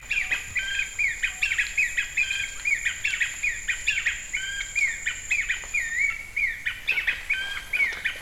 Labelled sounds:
White-fronted Nunbird (Monasa morphoeus)